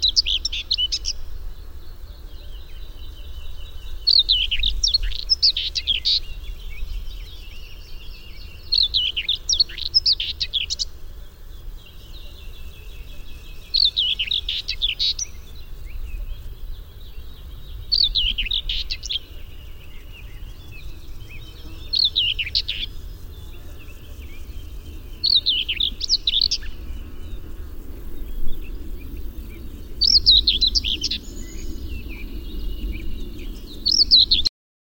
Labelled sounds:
Common Whitethroat (Curruca communis)
- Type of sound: song